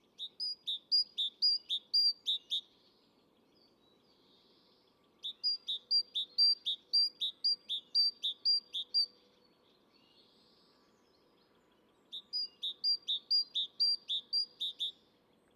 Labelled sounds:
Great Tit (Parus major)
- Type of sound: song